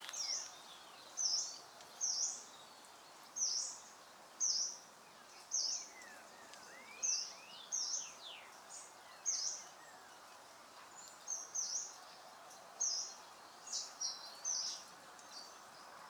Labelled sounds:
Yellow-browed Warbler (Phylloscopus inornatus)
- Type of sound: call
- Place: Zaragoza, Zaragoza, Aragón, Spain
- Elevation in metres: 200
- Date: 2016-10-26 10:00